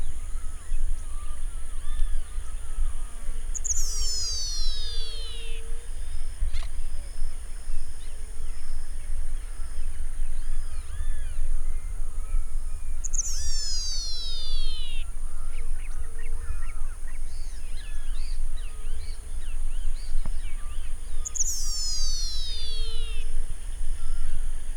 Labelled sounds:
Yellowish Pipit (Anthus lutescens)